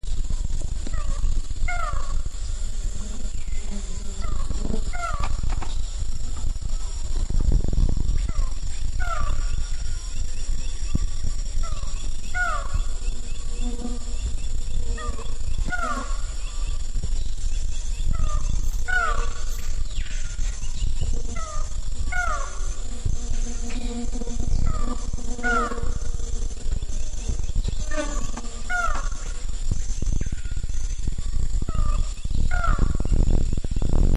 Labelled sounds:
Slaty-backed Forest Falcon (Micrastur mirandollei)
- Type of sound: song
- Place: Explornapo Lodge, Napo River, Loreto, Peru
- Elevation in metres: 200
- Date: 2005-12-17 9:00